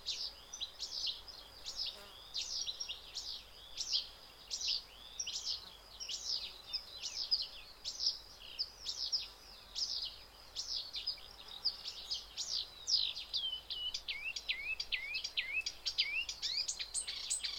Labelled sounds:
Marsh Warbler (Acrocephalus palustris)
- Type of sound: song